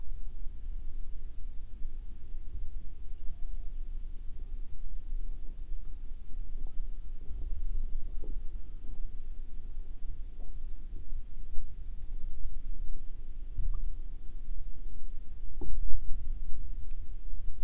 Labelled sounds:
Godlewski's Bunting (Emberiza godlewskii)
- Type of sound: call
- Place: Lamaiin Hiid, Saixan-Ovoo, Dundgovi, Mongolia
- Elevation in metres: 1300
- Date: 2023-05-28 06:56